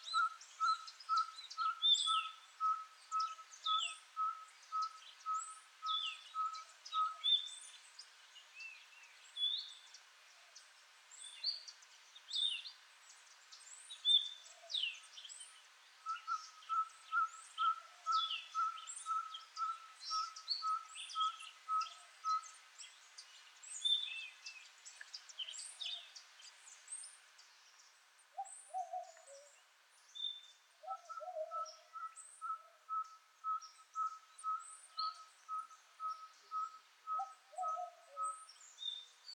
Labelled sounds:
Subtropical Pygmy Owl (Glaucidium parkeri)
- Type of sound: song